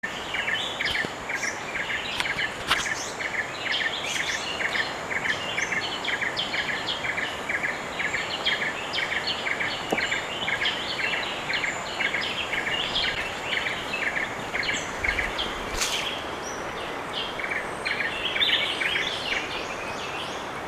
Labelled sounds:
Blue-eared Barbet (Psilopogon duvaucelii)
- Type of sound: song
- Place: Tambon Khao Chao, Amphoe Pran Buri, Chang Wat Prachuap Khiri Khan, Thailand
- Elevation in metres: 200
- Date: 2016-01-27 09:00